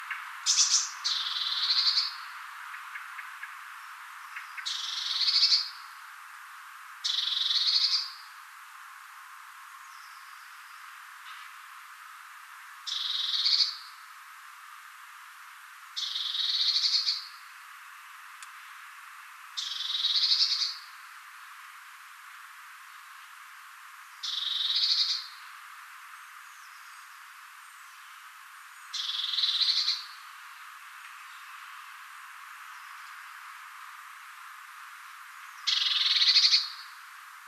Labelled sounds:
Eurasian Blue Tit (Cyanistes caeruleus)
- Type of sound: call
- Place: Augsburg, Vogelmauer 13, Germany
- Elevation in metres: 480
- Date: 2016-01-25 11:00